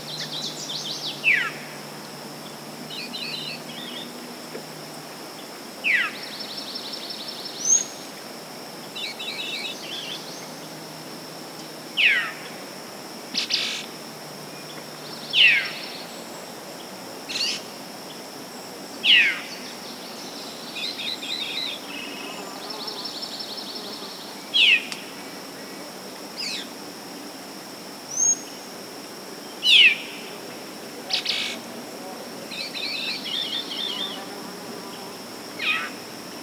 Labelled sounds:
Veery (Catharus fuscescens)